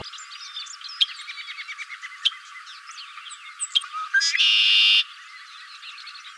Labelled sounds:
Red-winged Blackbird (Agelaius phoeniceus)
- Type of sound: song
- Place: Brightview Farm, Columbus, Burlington Co., NJ, United States
- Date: 1998-05-19
- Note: three calls and (bizarre) song. score is for song